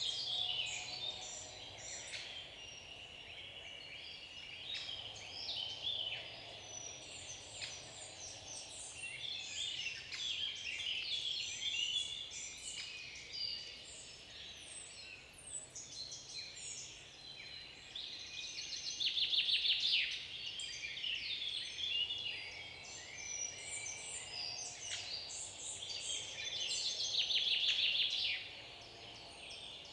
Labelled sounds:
Common Chaffinch (Fringilla coelebs)
- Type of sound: song